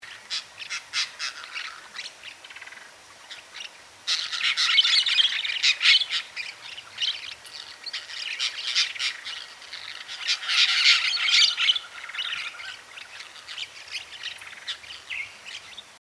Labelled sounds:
Blue-headed Parrot (Pionus menstruus)
- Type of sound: call
- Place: Colibri Trail, Rio Ayampe Reserve, Manabí Province, Ecuador
- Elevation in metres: 30
- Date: 2017-12-10 08:00